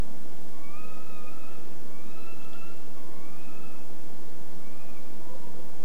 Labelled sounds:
Little Owl (Athene noctua)
- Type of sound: call
- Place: Beaumont-lès-Valence, Drôme, Auvergne-Rhône-Alpes, France
- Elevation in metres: 150
- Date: 2020-04-03 23:21